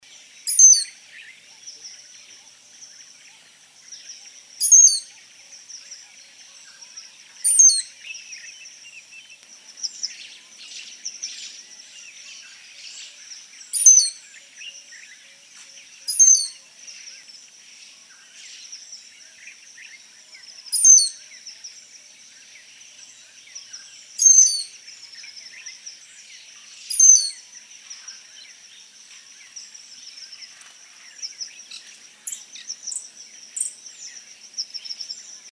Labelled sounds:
Scaly Chatterer (Argya aylmeri)
- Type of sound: call
- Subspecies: keniana
- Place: Sagala Lodge, Tsavo West, Kenya
- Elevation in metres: 600
- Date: 2018-12-08 06:30